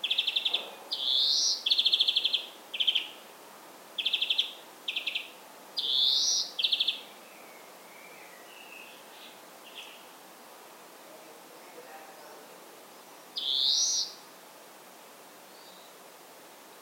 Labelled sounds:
European Greenfinch (Chloris chloris)
- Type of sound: song